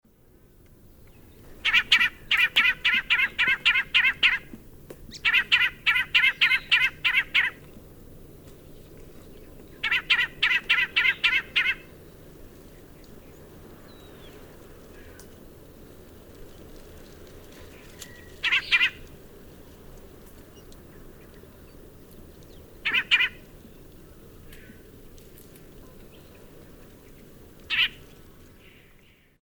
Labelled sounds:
White-edged Oriole (Icterus graceannae)
- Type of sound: call
- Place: Guayas: "Ecuasal", near Salinas, Santa Elena Peninsula, Ecuador
- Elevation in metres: 10
- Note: Moore et al. 2013: Bird Sounds of Ecuador DVD Upon landing and from perch